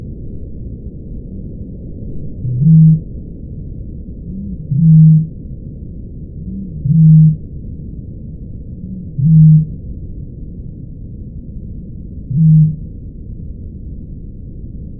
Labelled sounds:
Eurasian Bittern (Botaurus stellaris)
- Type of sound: song
- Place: Cors Ddyga, Isle of Anglesey, Wales, United Kingdom
- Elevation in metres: 0
- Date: 2022-05-16 19:30
- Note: Low pass filter and amplifier applied to recording. Recorded using Olympus LS-P1 and a clippy EM172 microphone. Bird on ground in reedbeds